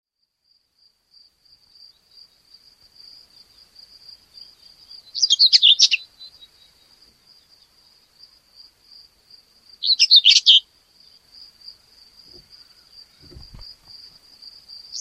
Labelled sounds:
Common Whitethroat (Curruca communis)
- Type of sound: song
- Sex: male
- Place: Yurta, Krastevich, Plovdiv Province, Bulgaria
- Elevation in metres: 600
- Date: 2017-05-19 16:44